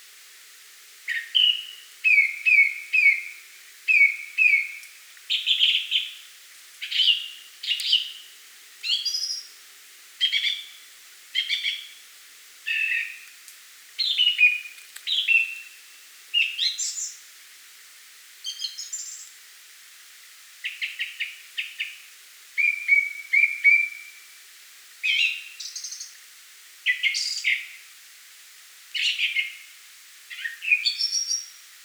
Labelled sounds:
Song Thrush (Turdus philomelos)
- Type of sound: song